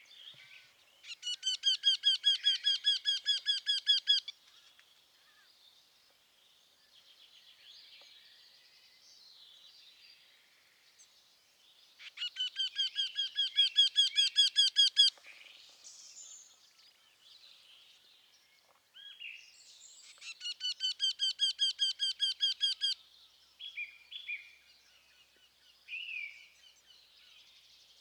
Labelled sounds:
Eurasian Wryneck (Jynx torquilla)
- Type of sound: song
- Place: Arrondissement de Montbard (near Sainte-Colombe), Côte-d'Or, Bourgogne-Franche-Comté, France
- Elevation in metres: 480
- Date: 2023-04-30 08:30